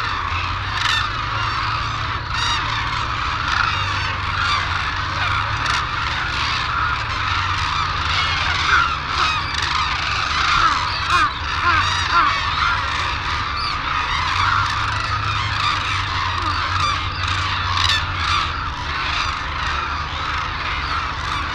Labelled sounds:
Hooded Crane (Grus monacha)